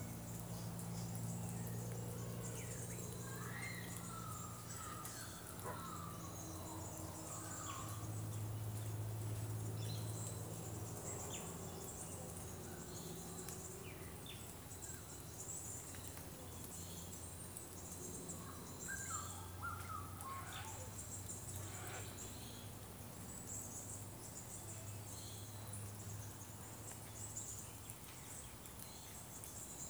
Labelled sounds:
Brown Thornbill (Acanthiza pusilla)